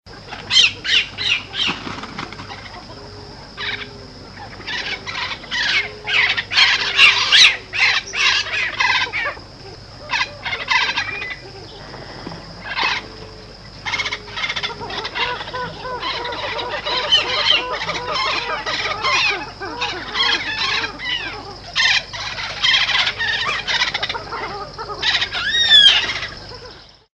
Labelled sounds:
Chimango Caracara (Milvago chimango)
- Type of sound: call
- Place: Saladillo, Buenos Aires, Argentina